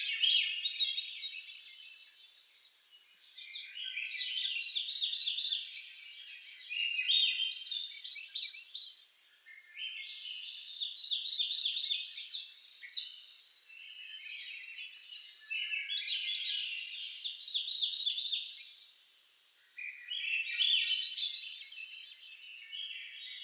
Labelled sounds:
American Redstart (Setophaga ruticilla)
- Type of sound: song